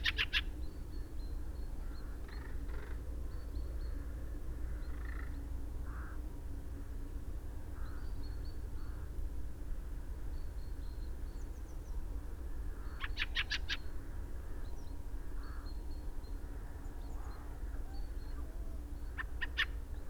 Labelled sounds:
Fieldfare (Turdus pilaris)
- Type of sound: call, flight call
- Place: Ryedale District (near Helperthorpe), North Yorkshire, England, United Kingdom
- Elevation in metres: 80
- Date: 2018-02-05 07:47